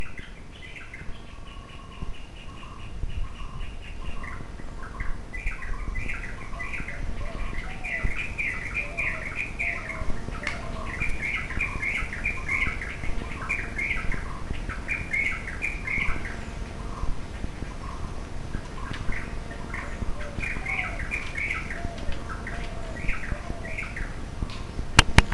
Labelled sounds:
Bronzed Drongo (Dicrurus aeneus)
- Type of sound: call
- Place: Saatar, Dhebewadi, Maharashtra, India
- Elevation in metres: 800
- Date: 2013-03-14 12:00
- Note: id help please. moist deciduous forest along a stream. White-bellied and black drongo were seen